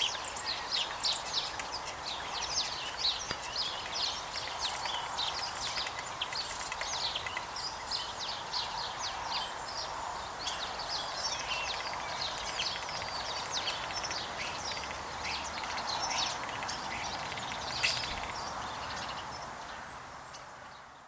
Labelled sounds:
Common Starling (Sturnus vulgaris)
- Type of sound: song